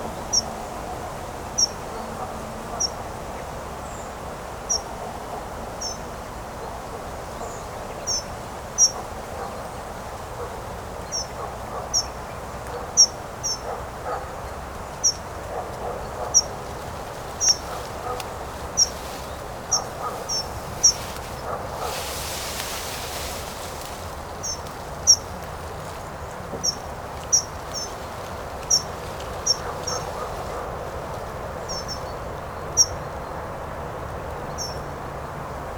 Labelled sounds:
Dunnock (Prunella modularis)
- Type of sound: alarm call